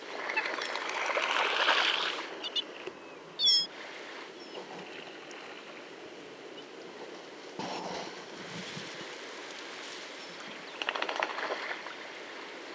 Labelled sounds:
Corsican Finch (Carduelis corsicana)
- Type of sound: call, flight call
- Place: Rogliano, Haute-Corse, Corse, France
- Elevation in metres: 0
- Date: 2019-04-06 07:00